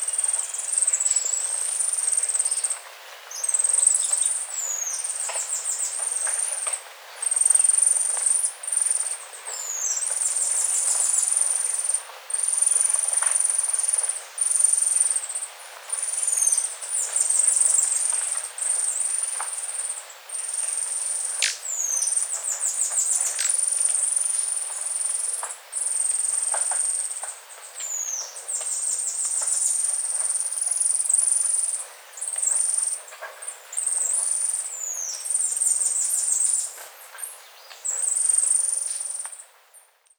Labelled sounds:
Pearled Treerunner (Margarornis squamiger)
- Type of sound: song